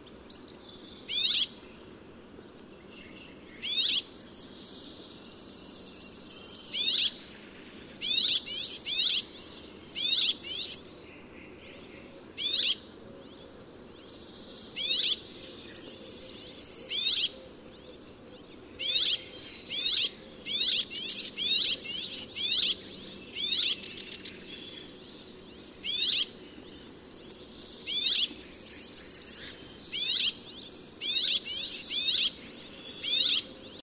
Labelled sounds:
Rock Sparrow (Petronia petronia)
- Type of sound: song